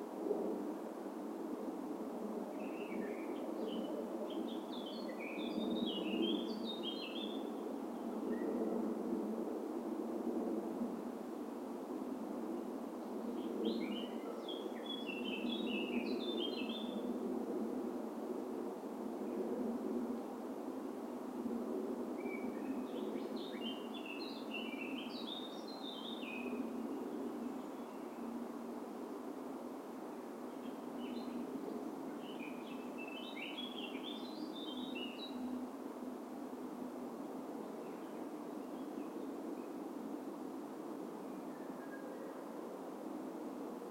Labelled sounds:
Eurasian Blackcap (Sylvia atricapilla)
- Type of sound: song